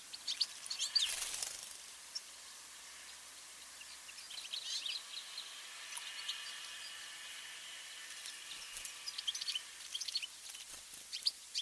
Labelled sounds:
European Goldfinch (Carduelis carduelis)